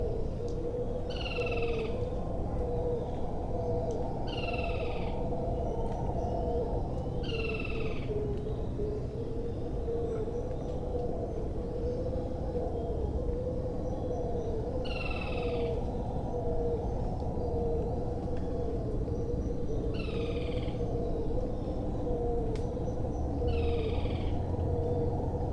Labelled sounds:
Chestnut-crowned Foliage-gleaner (Automolus rufipileatus)
- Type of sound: song
- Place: Tapirapé Aquirí National Forest, Brazil
- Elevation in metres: 220
- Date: 2021-08-16 06:30